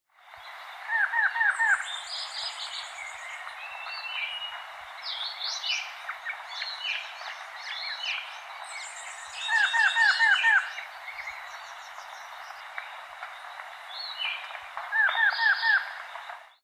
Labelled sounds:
Variable Antshrike (Thamnophilus caerulescens)
- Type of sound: song
- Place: Abra Patricia road, San Martín, Peru
- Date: 2008-01-05 06:10
- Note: ID certainty 100%. (Archiv. tape 526 side A track 66 seq. A)